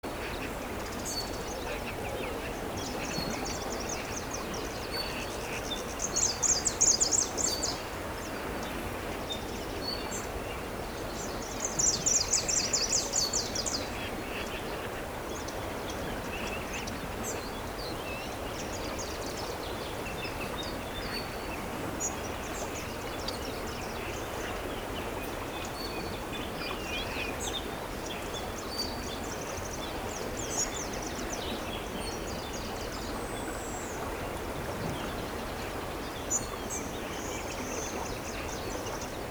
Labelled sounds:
Spotted Flycatcher (Muscicapa striata)
- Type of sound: call
- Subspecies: sarudnyi
- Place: Temirlan, Ordabasy District, South Kazakhstan, Kazakhstan
- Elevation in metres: 280
- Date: 2014-05-15 05:30